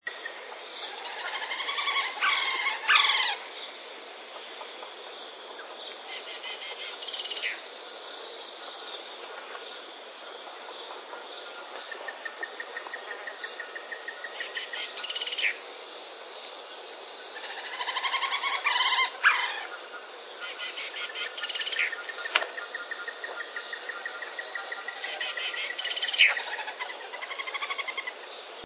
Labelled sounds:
Speckle-throated Woodpecker (Campethera scriptoricauda)
- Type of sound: call
- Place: Tanga Region: Handeni District; Magambazi Forest Reserve, Tanzania
- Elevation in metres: 570
- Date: 2012-03-04 17:07
- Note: The calls might have been prompted by some kind of dispute. There were four, quite animated birds on a big Brachystegia boehmii tree calling back and forth. The singing bout ended when two flew off. Note the similarity (identical in fact) of this call to that of Bennett's Woodpecker. The recording was edited to shorten a very long stretch between the two main calls